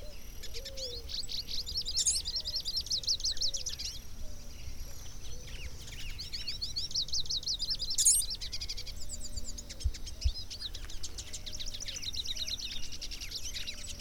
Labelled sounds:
Hooded Siskin (Spinus magellanicus)
- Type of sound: song